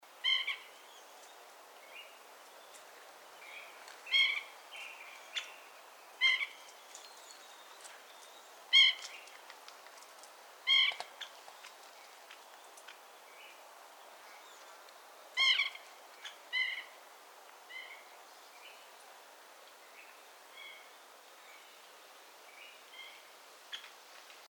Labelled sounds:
White-breasted Nuthatch (Sitta carolinensis)
- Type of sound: call
- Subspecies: aculeata
- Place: Middle Peak, San Diego, California, United States
- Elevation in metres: 1600
- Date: 2000-07-02 11:10